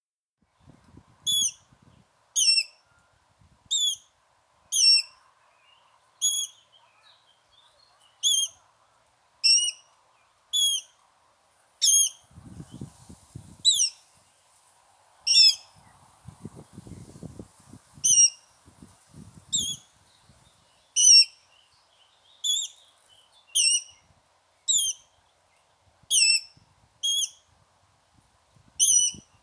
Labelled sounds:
Water Rail (Rallus aquaticus)
- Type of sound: alarm call, call
- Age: adult
- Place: Alta Ribagorça, Lleida, Catalunya, Spain
- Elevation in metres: 1100
- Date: 2019-05-27 14:30
- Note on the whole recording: Two birds feeding and calling at very close distance, probably male and female. High-pass 1500hz Normalized -6db